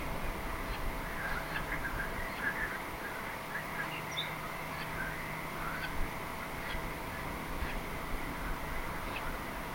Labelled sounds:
Common Snipe (Gallinago gallinago)
- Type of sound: flight call, nocturnal flight call
- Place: Beaugeay, Charente-Maritime, Nouvelle-Aquitaine, France
- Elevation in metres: 10
- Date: 2019-04-17 21:30